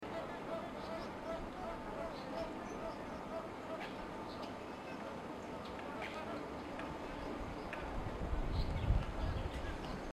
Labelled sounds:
Magpie Goose (Anseranas semipalmata)
- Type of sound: call
- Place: Shortland, New South Wales, Australia
- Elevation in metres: 0
- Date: 2013-09-23 11:00
- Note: A small flock of birds calling from a lake